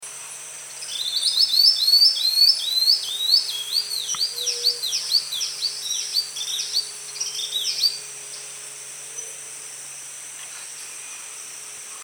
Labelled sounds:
Dusky-backed Jacamar (Brachygalba salmoni)
- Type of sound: song
- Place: Arusa area, Panama
- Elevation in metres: 30
- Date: 2016-12-17